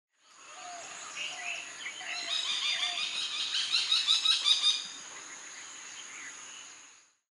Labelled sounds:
Layard's Parakeet (Psittacula calthrapae)